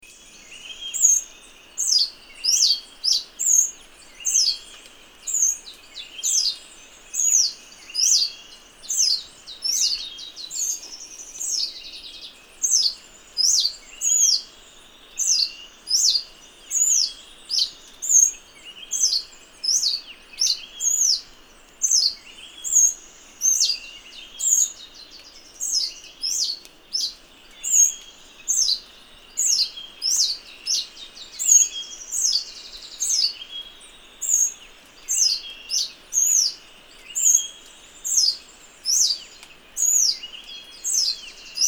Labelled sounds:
White-naped Brushfinch (Atlapetes albinucha)
- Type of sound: song
- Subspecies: gutturalis
- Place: La Sofia road, Sucumbios, Ecuador
- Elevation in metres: 2400
- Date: 2011-09-02 06:00